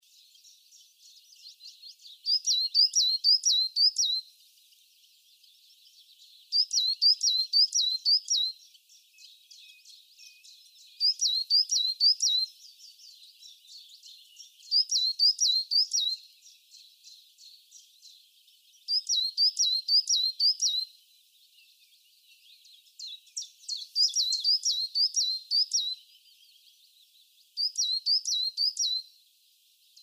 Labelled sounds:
Coal Tit (Periparus ater)
- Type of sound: song
- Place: Holystone, Northumberland, United Kingdom
- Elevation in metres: 262
- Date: 2011-04-22 07:00